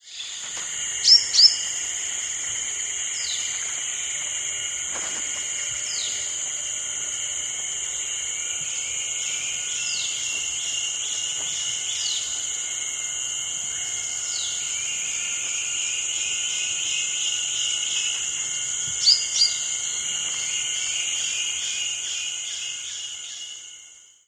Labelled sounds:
Ruby-cheeked Sunbird (Chalcoparia singalensis)
- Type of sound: call
- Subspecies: singalensis
- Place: Panti Bird Sanctuary, Johor, Malaysia
- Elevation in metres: 30
- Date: 2019-08-03 09:30